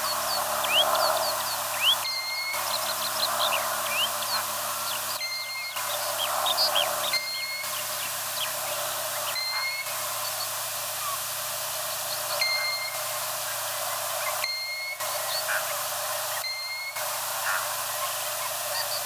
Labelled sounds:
Eurasian Skylark (Alauda arvensis)
- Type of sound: song